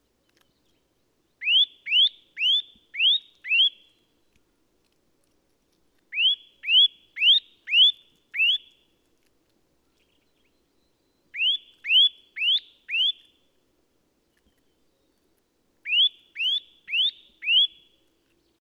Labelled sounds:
Eurasian Nuthatch (Sitta europaea)
- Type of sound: call